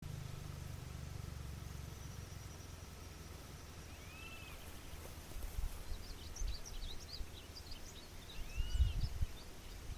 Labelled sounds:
Glaucous-blue Grosbeak (Cyanoloxia glaucocaerulea)
- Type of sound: song
- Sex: male
- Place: Porciúncula, Rio de Janeiro, Brazil
- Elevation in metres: 700
- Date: 2018-09-15 14:30